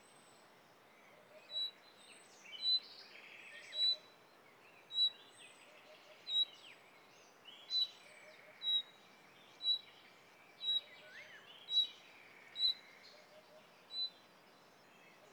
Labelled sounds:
Common Nightingale (Luscinia megarhynchos)
- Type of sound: call
- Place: Vacha River Rd, Plovdiv Province, Bulgaria
- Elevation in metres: 200
- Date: 2022-05-04 09:57